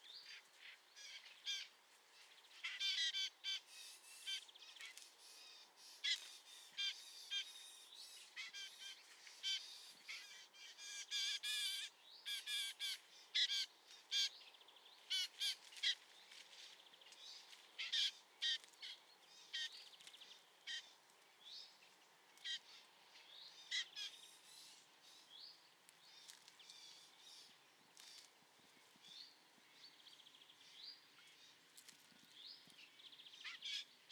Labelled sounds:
Eurasian Reed Warbler (Acrocephalus scirpaceus)